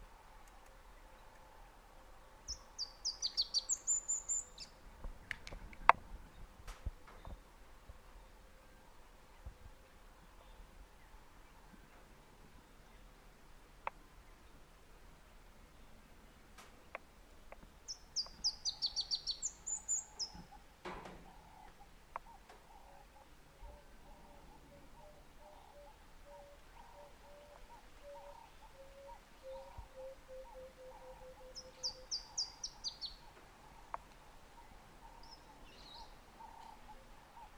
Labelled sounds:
Shelley's Sunbird (Cinnyris shelleyi)
- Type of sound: song